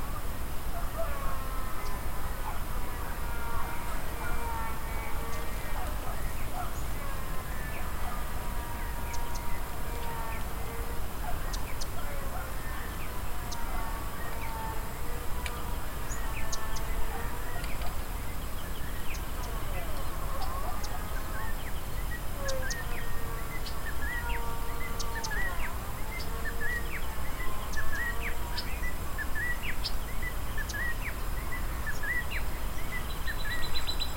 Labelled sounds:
White-browed Robin-Chat (Cossypha heuglini)
- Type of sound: call